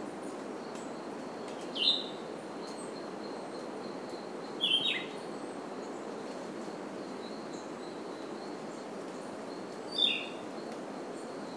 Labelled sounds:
Andean Solitaire (Myadestes ralloides)
- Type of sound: song